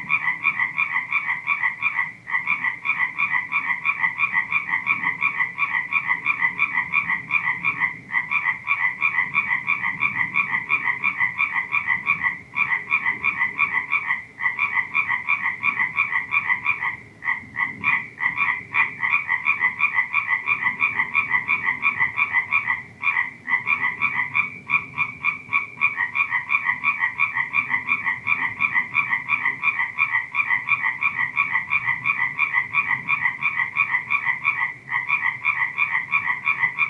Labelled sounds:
Hyla intermedia
- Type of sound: advertisement call